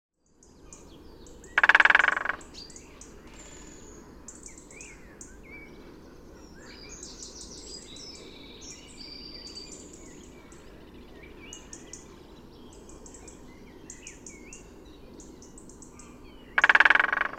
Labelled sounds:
Great Spotted Woodpecker (Dendrocopos major)
- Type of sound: drumming
- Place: Broek De Naeyer (near Willebroek), Antwerpen, Vlaanderen, Belgium
- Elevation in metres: 0
- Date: 2021-02-28 08:45